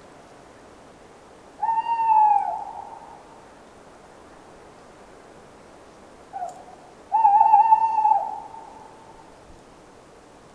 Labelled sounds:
Tawny Owl (Strix aluco)